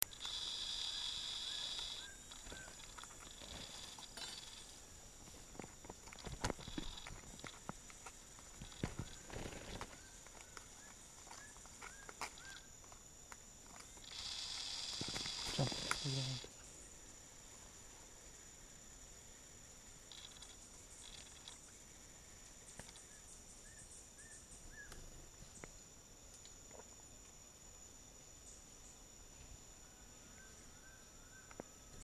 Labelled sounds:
Masked Trogon (Trogon personatus)
- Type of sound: song
- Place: Santa Cecilia, Serrania de San Lucas, Colombia
- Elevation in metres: 1550
- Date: 2010-01-08 09:00